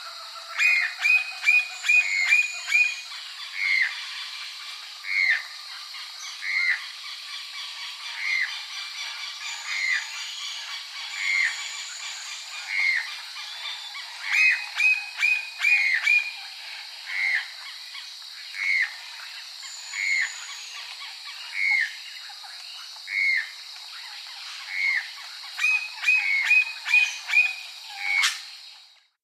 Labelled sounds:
Blond-crested Woodpecker (Celeus flavescens)
- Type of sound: song
- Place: Reserva Ecológica de Guapi Açu (REGUA), RJ, Brazil
- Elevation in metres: 30
- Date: 2015-09-06